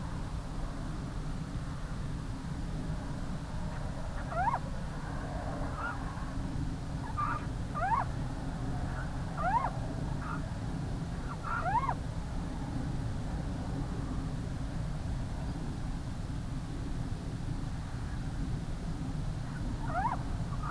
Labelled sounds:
Little Owl (Athene noctua)